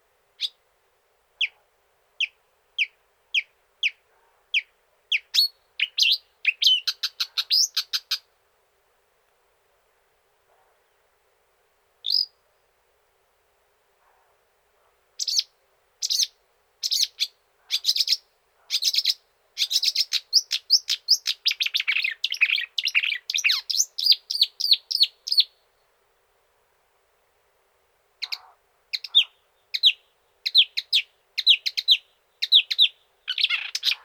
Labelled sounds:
Marsh Warbler (Acrocephalus palustris)
- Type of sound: song